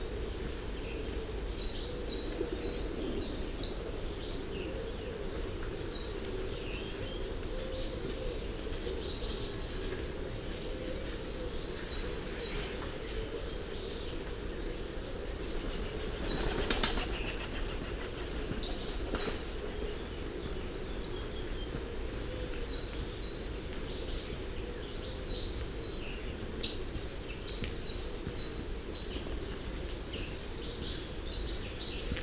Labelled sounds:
Spotted Flycatcher (Muscicapa striata)
- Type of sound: begging call